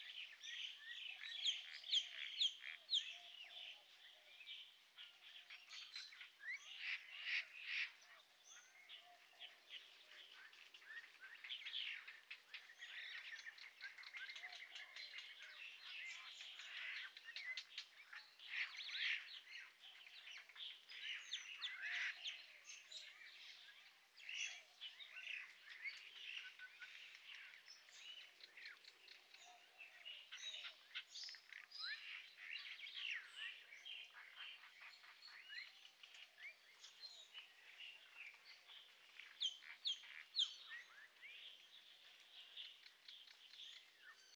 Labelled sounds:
Crested Myna (Acridotheres cristatellus)